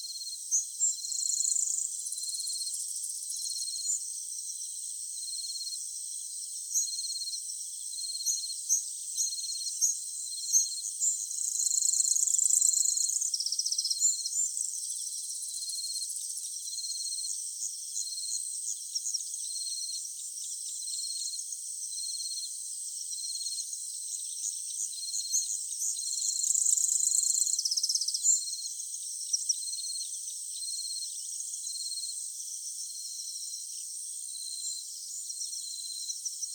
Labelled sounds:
Zanzibar Red Bishop (Euplectes nigroventris)
- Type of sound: call
- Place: Unguja Ukuu (western part of Jozani NP_rarely visited_includes birds from just outside the forest), Tanzania
- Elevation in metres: 35
- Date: 2021-01-29 13:22
- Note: Sitting and flyby, adult male